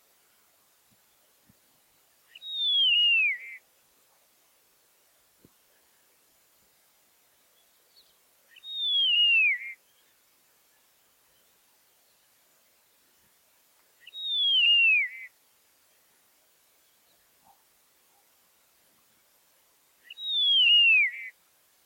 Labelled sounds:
Karoo Long-billed Lark (Certhilauda subcoronata)
- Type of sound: call